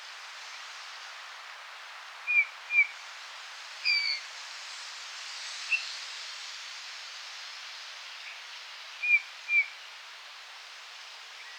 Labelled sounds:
Eurasian Bullfinch (Pyrrhula pyrrhula)